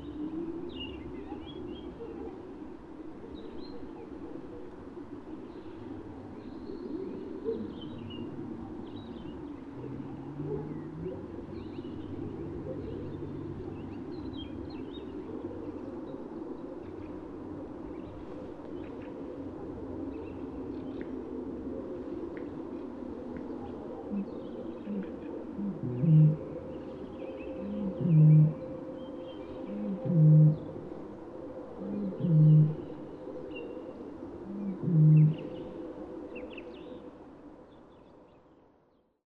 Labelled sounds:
Eurasian Bittern (Botaurus stellaris)
- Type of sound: song